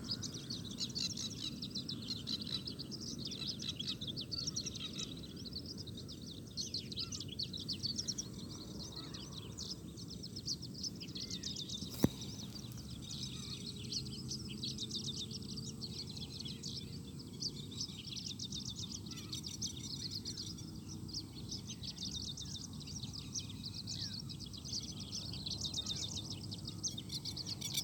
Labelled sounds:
Horsfield's Bush Lark (Mirafra javanica)
- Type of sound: song